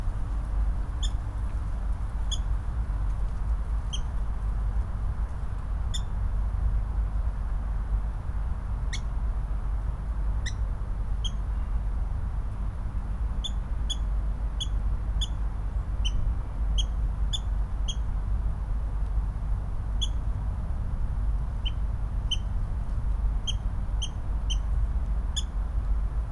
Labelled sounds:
Water Rail (Rallus aquaticus)
- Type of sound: call
- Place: Trento, Provincia di Trento, Trentino-Alto Adige, Italy
- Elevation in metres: 200
- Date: 2019-11-26 13:30